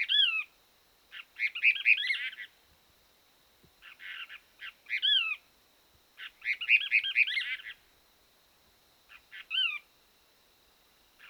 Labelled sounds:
Cassin's Kingbird (Tyrannus vociferans)